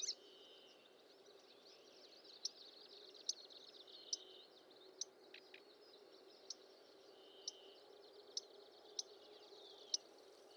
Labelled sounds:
Pallas's Grasshopper Warbler (Helopsaltes certhiola)